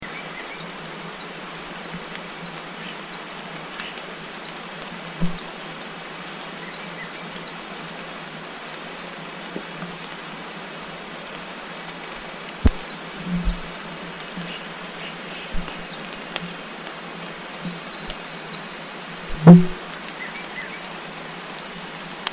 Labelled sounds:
Scale-throated Hermit (Phaethornis eurynome)
- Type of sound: song
- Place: Monte Alegre, Telêmaco Borba, Paraná, Brazil
- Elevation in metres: 850
- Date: 2011-10-12 06:00
- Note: FNJV 29459 - Casa da Floresta